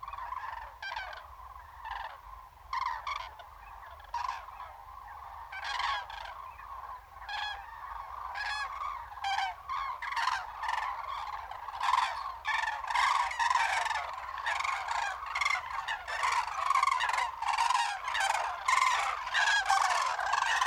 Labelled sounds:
Common Crane (Grus grus)
- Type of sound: flight call